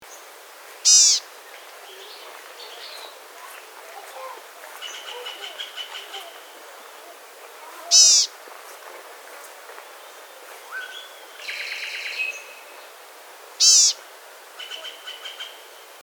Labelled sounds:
White-browed Gnatcatcher (Polioptila bilineata)
- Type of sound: call
- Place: Jorupe reserve, east of Macará, Loja, Ecuador
- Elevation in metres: 600
- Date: 2007-12-17 09:45